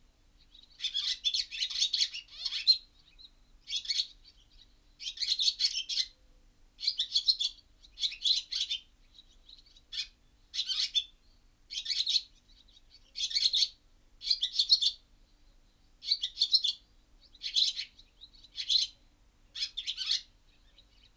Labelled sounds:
Barn Swallow (Hirundo rustica)
- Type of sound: song
- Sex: male
- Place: Ryedale District (near Helperthorpe), North Yorkshire, England, United Kingdom
- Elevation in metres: 80
- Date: 2011-08-11 05:15